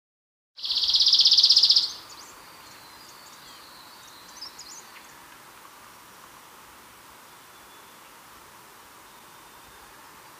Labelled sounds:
Sikkim Treecreeper (Certhia discolor)
- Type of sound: call, song
- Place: Damji-Gasa route, Jigme Dorji NP, Bhutan
- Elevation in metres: 2200
- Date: 1994-05-23 11:00